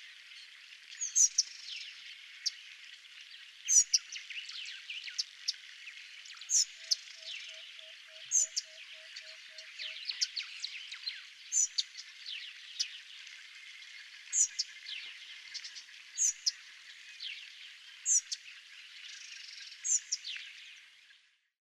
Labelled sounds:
Spotted Flycatcher (Muscicapa striata)